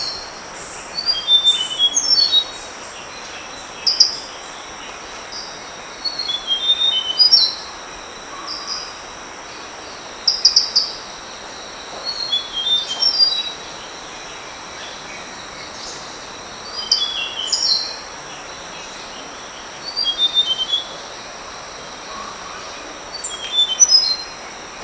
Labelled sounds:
Tickell's Blue Flycatcher (Cyornis tickelliae)
- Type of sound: call, song
- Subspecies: jerdoni
- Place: Kitulgala, Kegalle, Sabaragamuwa Province, Sri Lanka
- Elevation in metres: 80
- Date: 2016-12-02 07:00